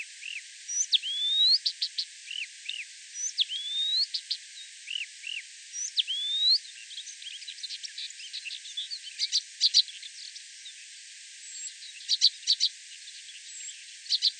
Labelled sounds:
Blyth's Reed Warbler (Acrocephalus dumetorum)